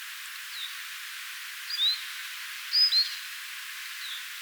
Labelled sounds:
Eurasian Siskin (Spinus spinus)
- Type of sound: call
- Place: Baikal Ringing Station, Tankhoy, Irkutsk, Russian Federation
- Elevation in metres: 440
- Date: 2018-06-07 09:30